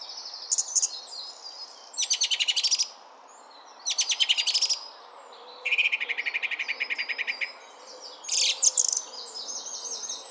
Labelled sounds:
Song Thrush (Turdus philomelos)
- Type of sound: song